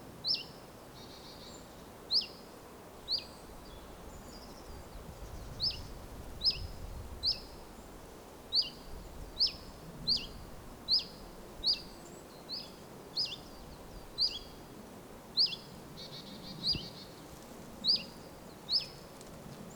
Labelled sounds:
Common Chiffchaff (Phylloscopus collybita)